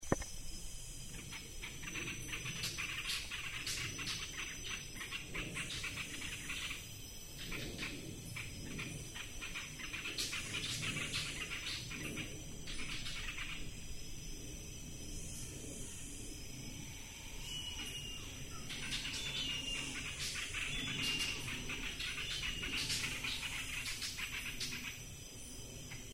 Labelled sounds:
Sooty Ant Tanager (Habia gutturalis)
- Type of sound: call
- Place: Bellavista Reserve, Victoria, Caldas, Colombia
- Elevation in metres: 1000
- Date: 2011-07-28 08:00